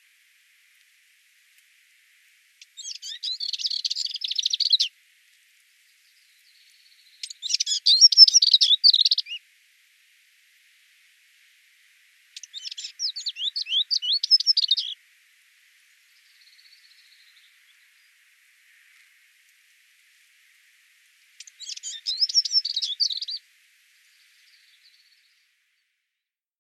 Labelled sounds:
Marmora's Warbler (Curruca sarda)
- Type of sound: song